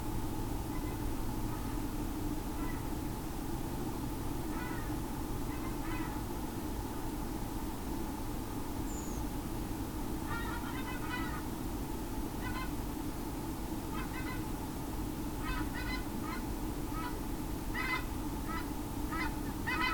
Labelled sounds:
Pink-footed Goose (Anser brachyrhynchus)
- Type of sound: flight call, nocturnal flight call
- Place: Great Britain (near Shirley), West Midlands, England, United Kingdom
- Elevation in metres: 130
- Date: 2019-10-21 21:00
- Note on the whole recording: Flock of Pink Feet recorded passing over a suburban housing estate. Thought to be about 80 birds involved if earlier daytime sighting north west of this location accurate. Mild night with variable winds from the North: temperature 6c